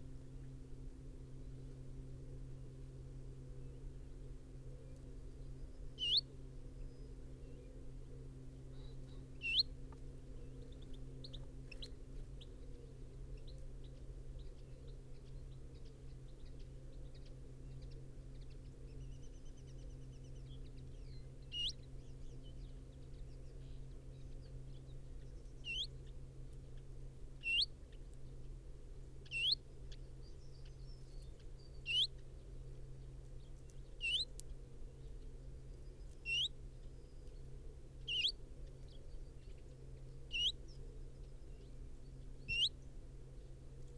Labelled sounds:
Willow Warbler (Phylloscopus trochilus)
- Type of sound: call